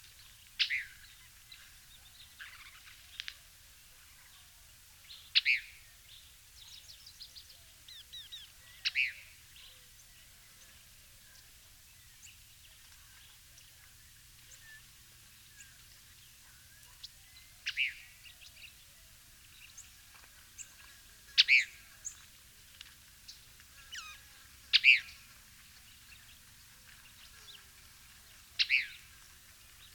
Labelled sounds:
Cassin's Kingbird (Tyrannus vociferans)
- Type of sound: call
- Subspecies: vociferans
- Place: Oaxaca, San Augustin Etla, terreno de Golf, Mexico
- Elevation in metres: 1700
- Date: 2020-03-24 07:00
- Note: Wildtronics mono amplified, Tascam DR05 Audacity normalized -10db y aufilter